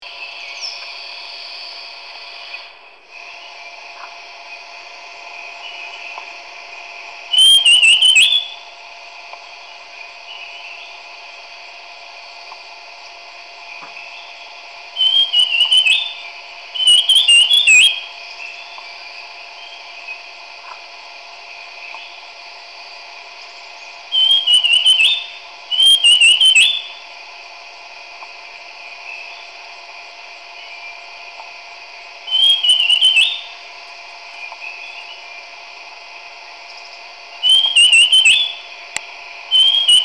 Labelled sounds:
Rufous-throated Fulvetta (Schoeniparus rufogularis)
- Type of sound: call
- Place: Nawngmun (near Gawai), Putao, Kachin, Myanmar
- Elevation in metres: 1200
- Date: 2009-03-19 16:30